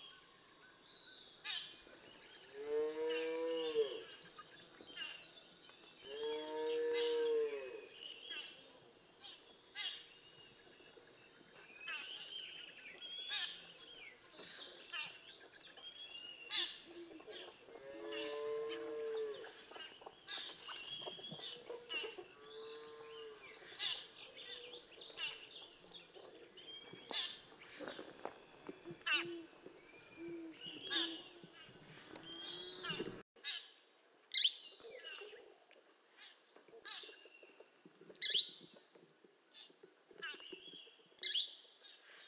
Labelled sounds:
Black-vented Oriole (Icterus wagleri)